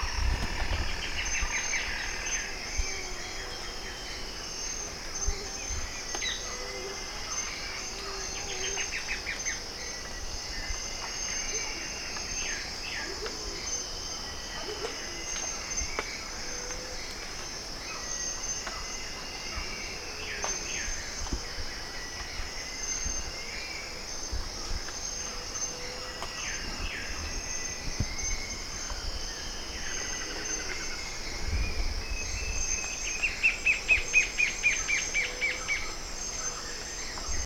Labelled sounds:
White-flanked Antwren (Myrmotherula axillaris)
- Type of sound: call